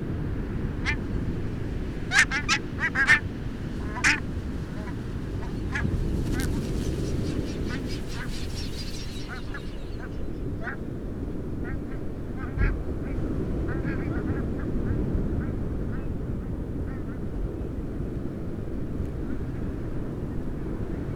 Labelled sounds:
Barnacle Goose (Branta leucopsis)
- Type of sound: flight call